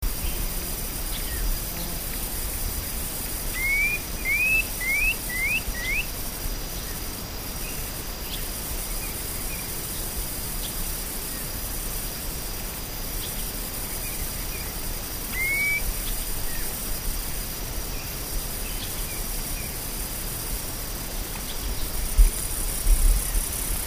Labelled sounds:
Planalto Tyrannulet (Phyllomyias fasciatus)
- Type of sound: call
- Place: RPPN Prima Luna, Nova Trento, Santa Catarin, Brazil
- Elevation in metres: 350
- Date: 2009-12-21 15:30